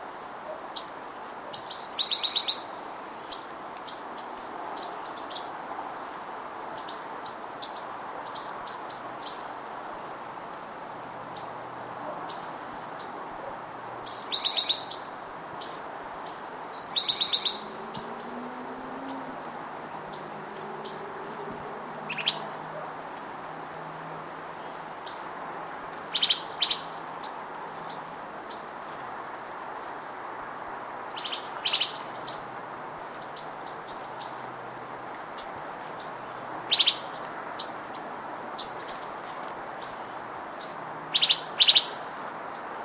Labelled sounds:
Oak Titmouse (Baeolophus inornatus)